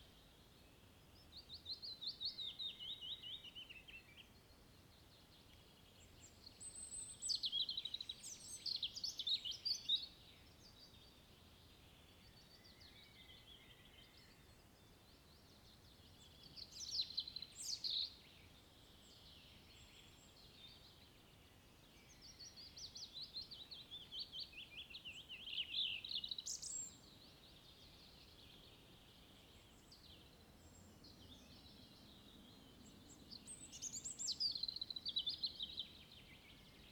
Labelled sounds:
European Robin (Erithacus rubecula)
- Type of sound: song